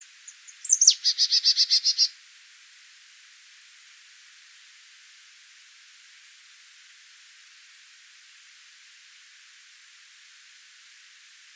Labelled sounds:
Marsh Tit (Poecile palustris)
- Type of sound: alarm call, call
- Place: Siebentischwald, Augsburg, Bavarian Swabia, Bavaria, Germany
- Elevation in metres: 500
- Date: 2014-12-16 10:00